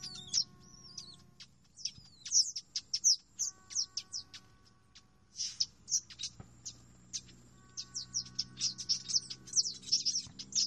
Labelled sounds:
Black-headed Weaver (Ploceus melanocephalus)